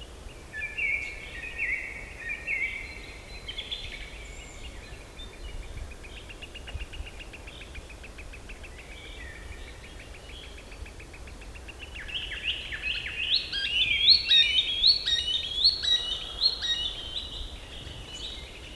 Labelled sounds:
Green Sandpiper (Tringa ochropus)